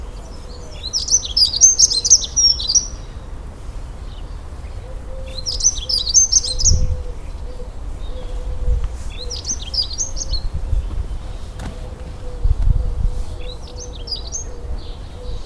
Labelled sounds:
Dunnock (Prunella modularis)
- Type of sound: song
- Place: Roosendaal, Roosendaal, Noord-Brabant, Netherlands
- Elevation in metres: 10
- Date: 2021-03-24 17:07